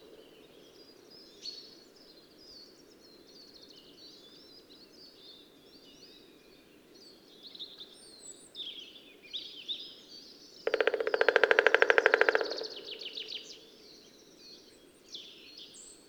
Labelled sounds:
Eurasian Three-toed Woodpecker (Picoides tridactylus)
- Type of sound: drumming